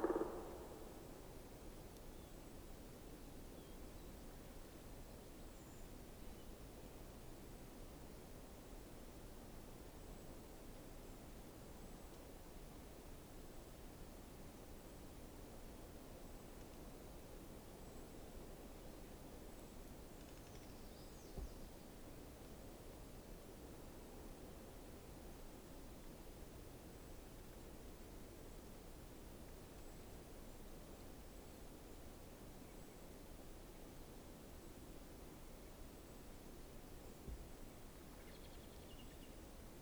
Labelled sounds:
Black Woodpecker (Dryocopus martius)